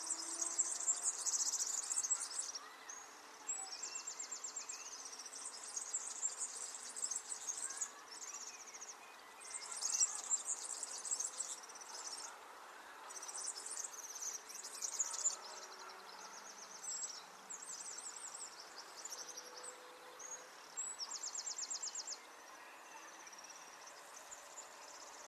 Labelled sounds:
European Serin (Serinus serinus)
- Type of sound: song